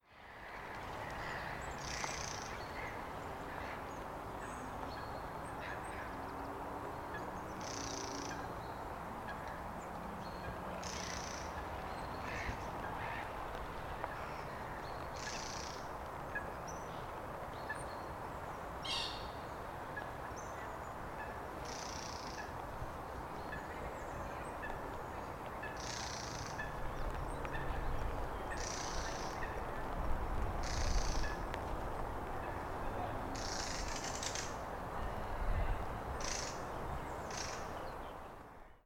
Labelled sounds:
Mistle Thrush (Turdus viscivorus)
- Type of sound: call
- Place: Lurgan Park, Craigavon, Northern Ireland, United Kingdom
- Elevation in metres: 50
- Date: 2018-12-28 10:30
- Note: Calls from a bird on branches of large tree close to lake during light rain